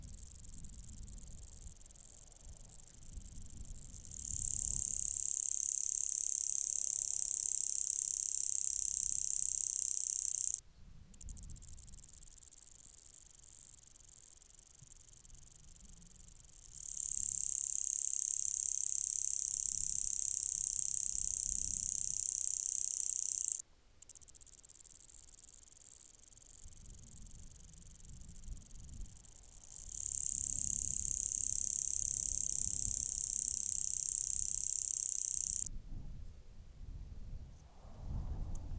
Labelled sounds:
Heath Bushcricket (Gampsocleis glabra)
- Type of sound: calling song
- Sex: male
- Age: adult
- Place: Anhilhac, Causse Mejean, France
- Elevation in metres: 840
- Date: 1993-08-08
- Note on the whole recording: geen zon, ca.2m, 20.0°C, setting: 6.0, social: m